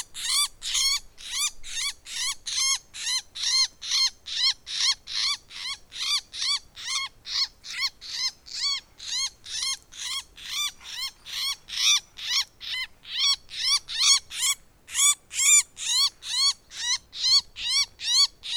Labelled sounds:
Red-backed Shrike (Lanius collurio)
- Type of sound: call